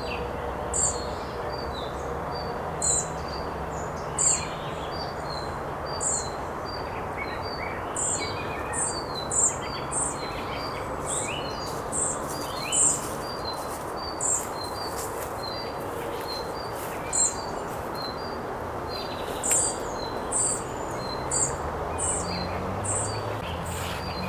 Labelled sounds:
Spotted Flycatcher (Muscicapa striata)
- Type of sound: begging call